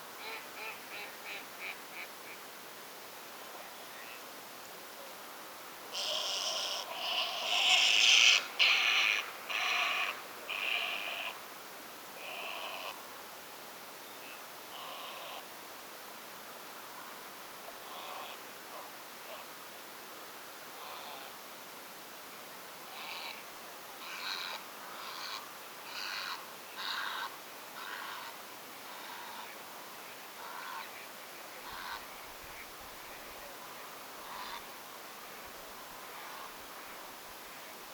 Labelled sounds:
Grey Heron (Ardea cinerea)
- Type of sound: alarm call, flight call, nocturnal flight call
- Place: Radonvilliers, Aube, Grand Est, France
- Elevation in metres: 140
- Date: 2022-01-01 00:00